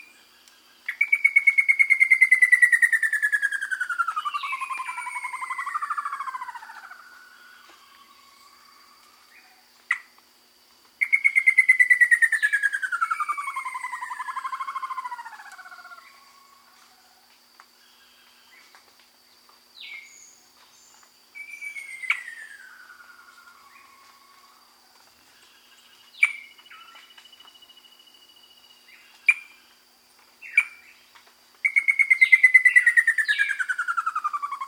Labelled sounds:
Slaty Bristlefront (Merulaxis ater)